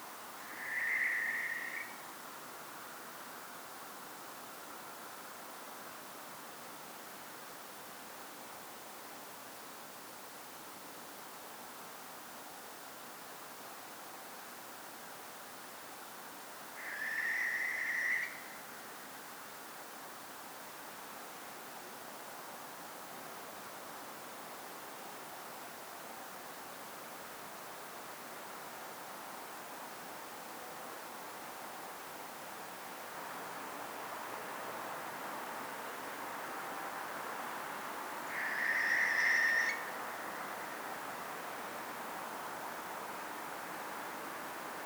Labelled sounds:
Western Barn Owl (Tyto alba)
- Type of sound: nocturnal flight call
- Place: Arles centre - Elie Giraud, France
- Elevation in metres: 10
- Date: 2023-04-18 00:01